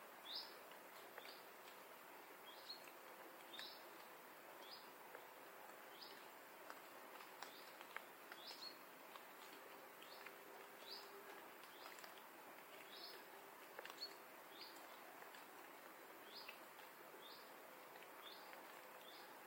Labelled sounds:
Common Chaffinch (Fringilla coelebs)
- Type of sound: call